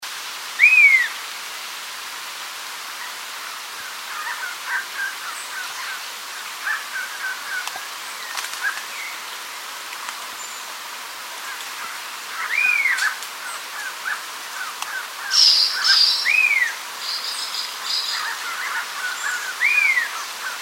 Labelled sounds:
Large Elaenia (Elaenia spectabilis)
- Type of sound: call
- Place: Serra de Baturité, Ceará, Brazil
- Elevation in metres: 1050
- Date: 2006-01-06 12:00